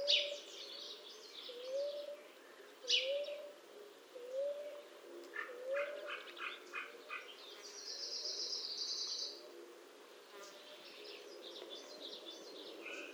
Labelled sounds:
Common Ground Dove (Columbina passerina)
- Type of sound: song